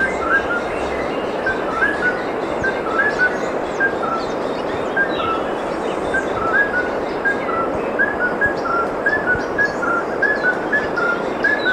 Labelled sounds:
Chestnut-headed Crake (Rufirallus castaneiceps)